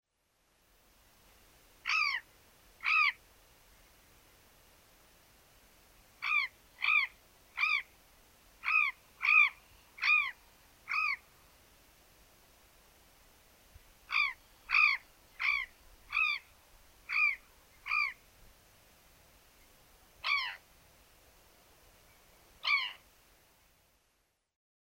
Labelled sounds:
Azure Jay (Cyanocorax caeruleus)
- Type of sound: alarm call
- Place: Alrededores de Sao Francisco de Paula, Rio Grande do Sul, Brazil